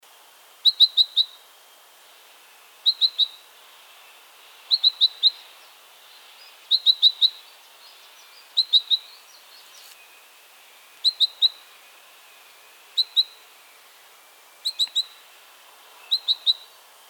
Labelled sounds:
Long-tailed Rosefinch (Carpodacus sibiricus)
- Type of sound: call
- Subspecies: sibiricus
- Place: Ulaanbaatar, Bayanzurkh, Ulaanbaatar, Mongolia
- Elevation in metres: 1300
- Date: 2018-06-05 09:06